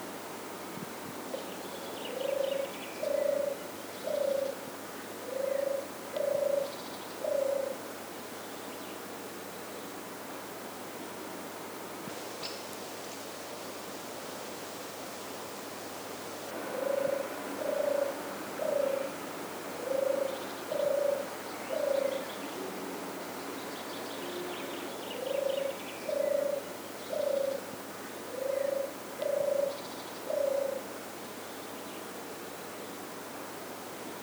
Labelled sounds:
European Turtle Dove (Streptopelia turtur)
- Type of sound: song